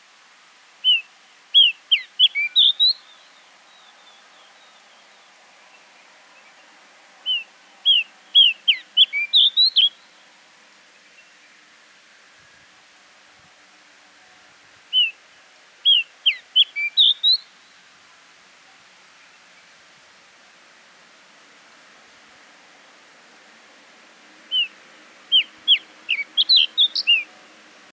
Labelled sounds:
Pied Bush Chat (Saxicola caprata)
- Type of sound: song